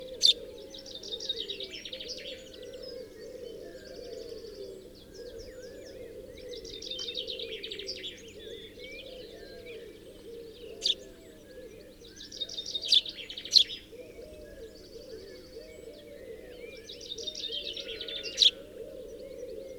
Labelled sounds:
House Sparrow (Passer domesticus)
- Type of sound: call
- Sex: male
- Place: Ryedale District (near Helperthorpe), North Yorkshire, England, United Kingdom
- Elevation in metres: 80
- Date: 2013-06-14 04:28
- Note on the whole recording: House sparrow soundscape ... not filtered ... parabolic